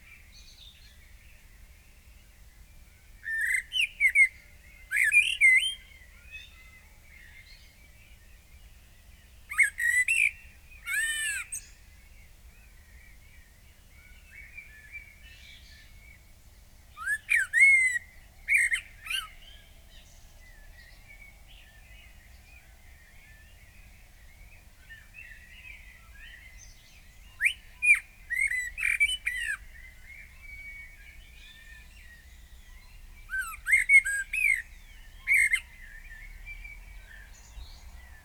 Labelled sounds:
Common Blackbird (Turdus merula)
- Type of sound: song